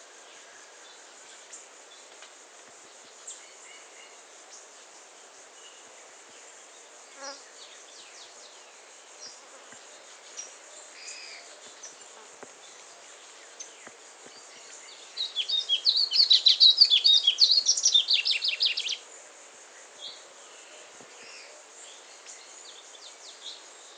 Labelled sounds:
Grey Seedeater (Sporophila intermedia)
- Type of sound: song